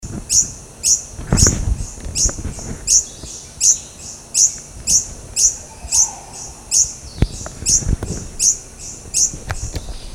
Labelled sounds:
Long-billed Hermit (Phaethornis longirostris)
- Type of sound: song
- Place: La Selva Biological Station, Sarapiqui, Heredia, Costa Rica
- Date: 2010-05-21 12:29